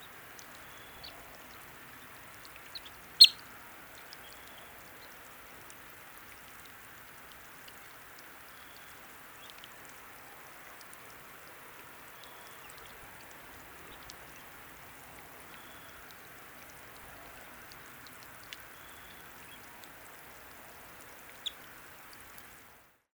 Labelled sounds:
Long-billed Dowitcher (Limnodromus scolopaceus)
- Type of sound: call